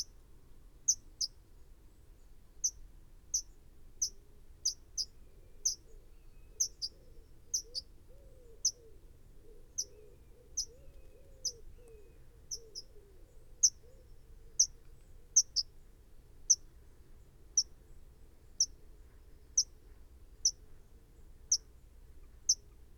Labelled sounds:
Yellowhammer (Emberiza citrinella)
- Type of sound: call